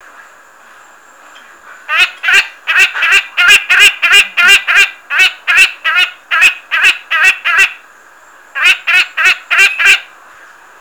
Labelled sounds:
Penan Bulbul (Alophoixus ruficrissus)
- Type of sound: song
- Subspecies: meratusensis
- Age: adult
- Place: Kelumpang Hulu, Kotabaru Regency, South Kalimantan, Indonesia
- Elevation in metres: 90
- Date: 2021-10-05 09:00
- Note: Distinctive song from Meratus endemic race meratusensis. Bitzonic USB Recorder (used as Passive Audio Monitoring device), no filter